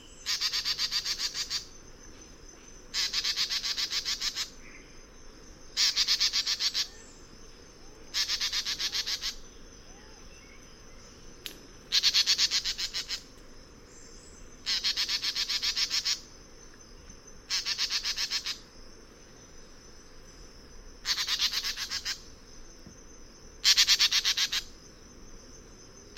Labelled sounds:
Malagasy Paradise Flycatcher (Terpsiphone mutata)
- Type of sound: call
- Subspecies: voeltzkowiana
- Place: Miringoni, Fomboni, Mwali, Comoros
- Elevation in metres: 220
- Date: 2017-10-13 10:00